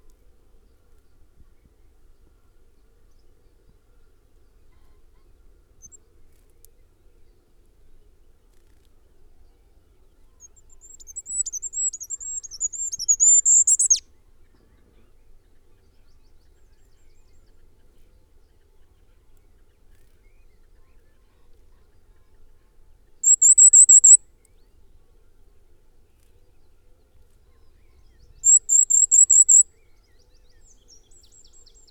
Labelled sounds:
Goldcrest (Regulus regulus)